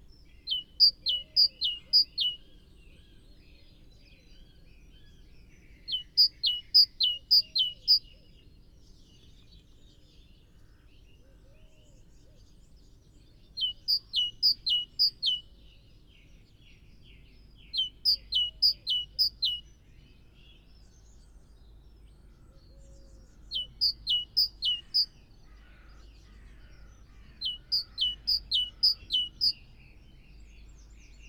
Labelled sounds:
Great Tit (Parus major)
- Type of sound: call